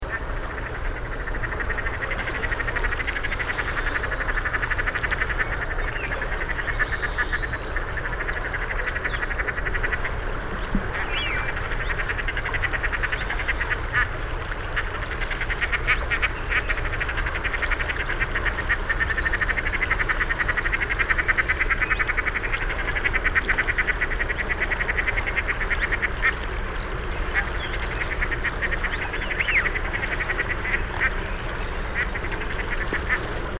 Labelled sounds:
Common Shelduck (Tadorna tadorna)
- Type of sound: call
- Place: Estonia, Baltic Sea near Merikula
- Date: 2010-04-30 11:00
- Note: disputing males in the presence of females